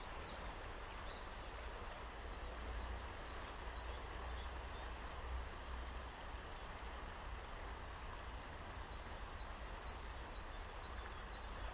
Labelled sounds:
Eurasian Wren (Troglodytes troglodytes)
- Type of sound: song
- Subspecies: troglodytes
- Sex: male
- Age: adult
- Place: Gmina Kęty (near Kęty), Powiat oświęcimski, Małopolskie, Poland
- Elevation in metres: 280
- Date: 2021-04-02 17:08